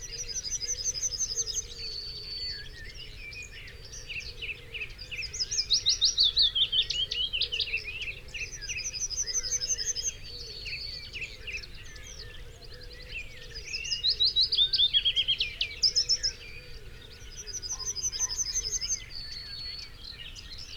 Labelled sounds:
Willow Warbler (Phylloscopus trochilus)
- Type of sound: song